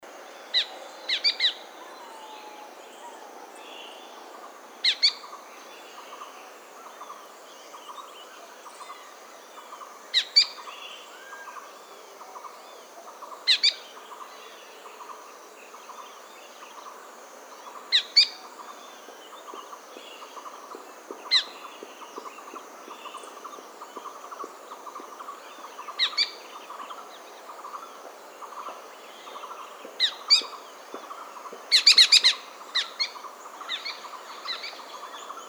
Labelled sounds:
Black Bulbul (Hypsipetes leucocephalus)
- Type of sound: song
- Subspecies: concolor
- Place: east of Ho Tuyen Lam Lake, Dalat Plateau, Lam Ha District, Lâm Đồng, Vietnam
- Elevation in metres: 1500
- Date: 2014-03-09 07:26
- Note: Presumably a song, from the very top of a pine tree